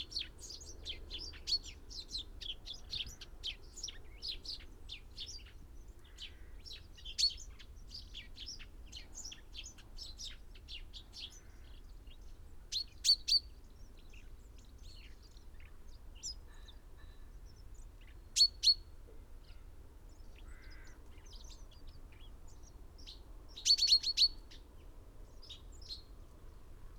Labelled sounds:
Eurasian Tree Sparrow (Passer montanus)